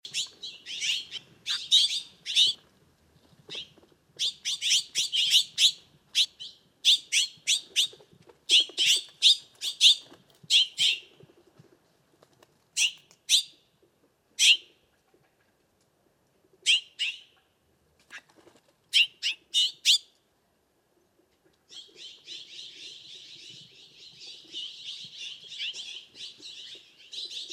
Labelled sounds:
Mexican Jay (Aphelocoma wollweberi)
- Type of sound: call
- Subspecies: arizonae
- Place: Portal, Arizona, United States
- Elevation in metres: 1400
- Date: 2020-11-21 10:23
- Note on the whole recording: flock of about 10 foraging, often on the ground, also up to 10 m up; rather quiet calling; then, interval shortened at 1:17, great outburst as there was an interloper or someone needed to be expelled from the clan, and there was much chasing trying to drive out at least one bird; many audible wingbeats